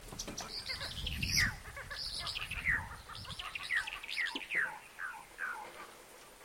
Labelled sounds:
White-crested Helmetshrike (Prionops plumatus)
- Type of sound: song
- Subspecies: plumatus
- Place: Station scientifique de Lamto, Ivory Coast
- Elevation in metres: 80
- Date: 2016-11-20 11:00
- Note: A little group (3-4 birds) vocalizing while moving around